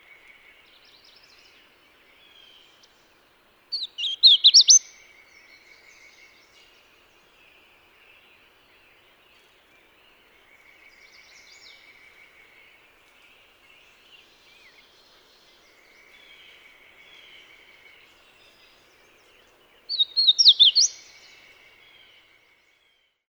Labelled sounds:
Hooded Warbler (Setophaga citrina)
- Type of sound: song